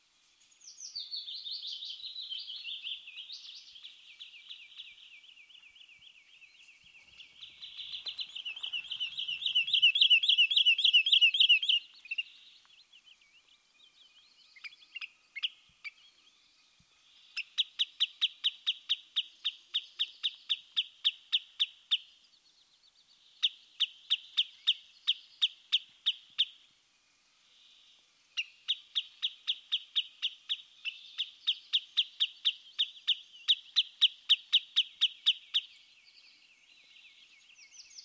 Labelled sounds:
Wood Sandpiper (Tringa glareola)
- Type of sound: Song
- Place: Sotkajaervi, Hetta, Finland
- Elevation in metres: 350
- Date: 2012-06-29 06:00